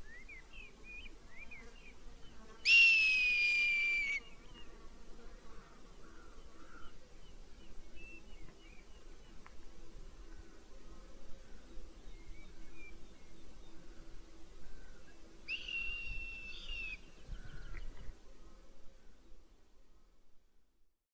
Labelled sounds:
Red Kite (Milvus milvus)
- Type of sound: call